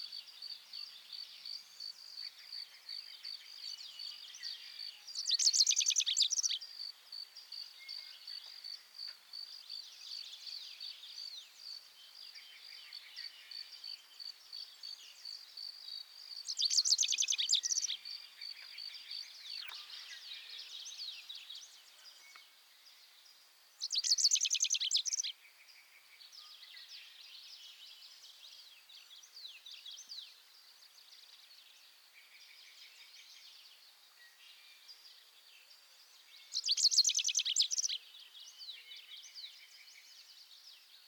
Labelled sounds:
Rufous-crowned Sparrow (Aimophila ruficeps)
- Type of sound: song